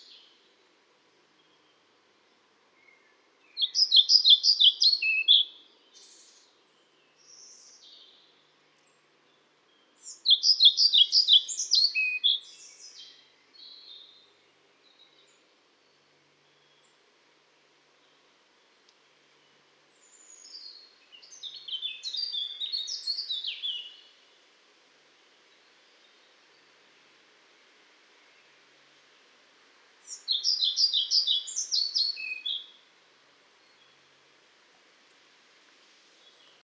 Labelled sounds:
European Pied Flycatcher (Ficedula hypoleuca)
- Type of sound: song